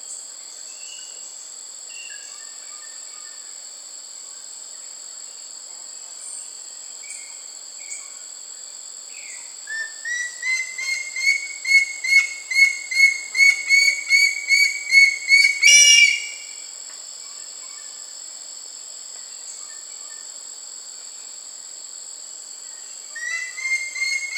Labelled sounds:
Changeable Hawk-Eagle (Nisaetus cirrhatus)
- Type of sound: call